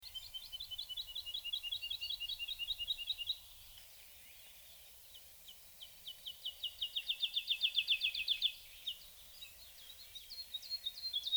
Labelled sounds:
Woodlark (Lullula arborea)
- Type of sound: song
- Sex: male
- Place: Elverum, Hedmark, Norway
- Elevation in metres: 200
- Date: 2015-06-05 06:30